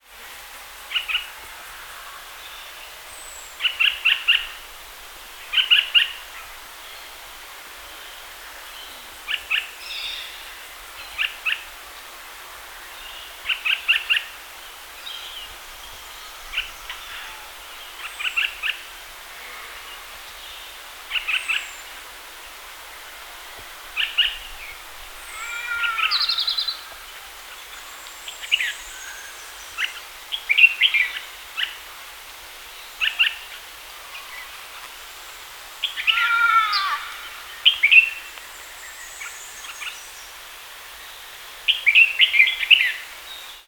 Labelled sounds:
Red-whiskered Bulbul (Pycnonotus jocosus)
- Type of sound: call
- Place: Oatley, New South Wales, Australia
- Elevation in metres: 10
- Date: 2016-12-04 14:00
- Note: Single note calls followed by typical multiple note call. Mangrove